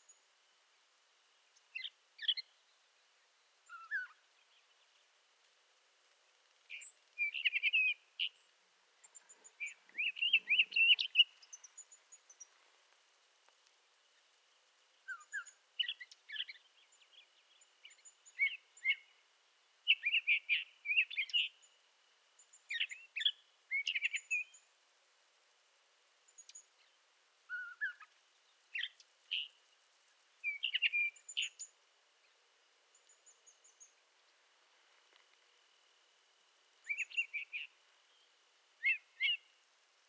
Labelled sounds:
Crissal Thrasher (Toxostoma crissale)
- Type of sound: song